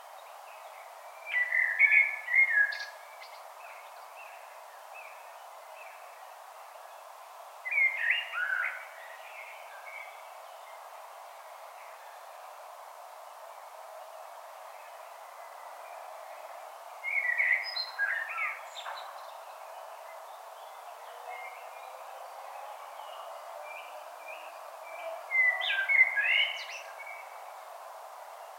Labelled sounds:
Common Blackbird (Turdus merula)
- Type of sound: song